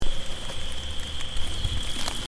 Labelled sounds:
Red-headed Barbet (Eubucco bourcierii)
- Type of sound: song
- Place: Andes, Heliconia, Antioquia, Colombia
- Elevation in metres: 1900
- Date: 2017-07-02 07:00
- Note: Same male as XC494304. Second cut, two minutes later